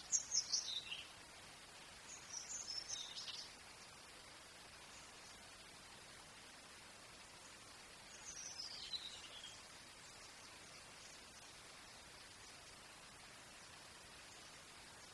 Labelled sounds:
Fulvous-chested Jungle Flycatcher (Cyornis olivaceus)
- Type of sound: song